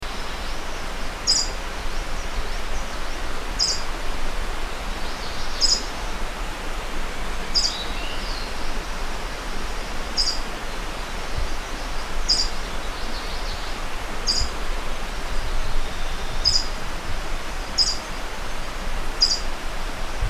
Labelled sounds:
Alström's Warbler (Phylloscopus soror)
- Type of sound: call
- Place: Foping Nature Reserve, Qinling Mountains, Shaanxi, China
- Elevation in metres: 1500
- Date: 2012-05-19 07:00
- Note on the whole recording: Not seen ID based entirely on vocalisation. Sympatric with Grey-crowned Warbler at this altitude